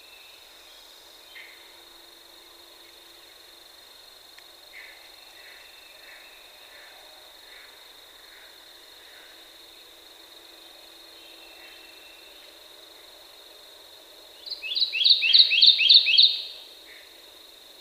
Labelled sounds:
Kentucky Warbler (Geothlypis formosa)
- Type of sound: song